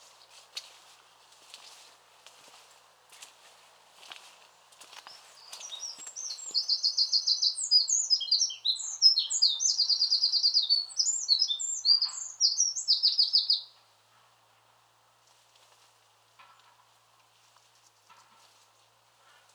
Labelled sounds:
Eurasian Wren (Troglodytes troglodytes)
- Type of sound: song